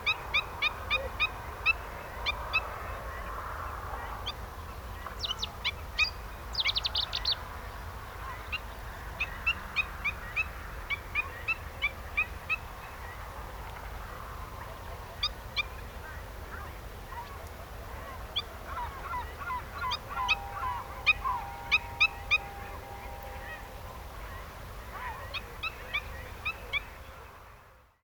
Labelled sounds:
Black-winged Stilt (Himantopus himantopus)
- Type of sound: call